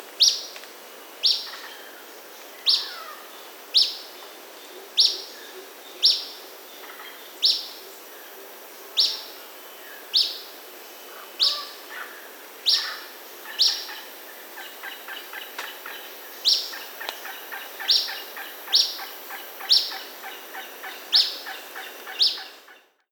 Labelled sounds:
Acadian Flycatcher (Empidonax virescens)
- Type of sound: call
- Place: Parque Nacional San Lorenzo, Colón Province, Panama
- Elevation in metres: 140
- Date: 2019-01-28 10:30